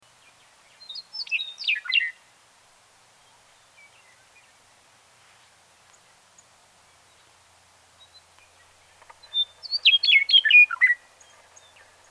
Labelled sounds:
Western Meadowlark (Sturnella neglecta)
- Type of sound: song
- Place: Brewsters Ridge, Mesa Co., Colorado, United States
- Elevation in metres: 1500
- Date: 2015-04-23 08:33